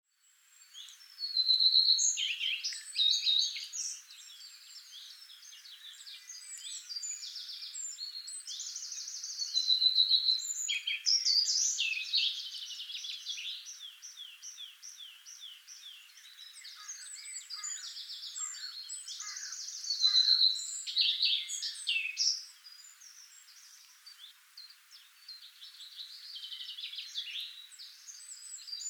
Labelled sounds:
Common Redstart (Phoenicurus phoenicurus)
- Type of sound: song
- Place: Meijendelse Berg, Meijendel, Wassenaar, ZH, Netherlands
- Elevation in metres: 20
- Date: 2011-05-11 07:25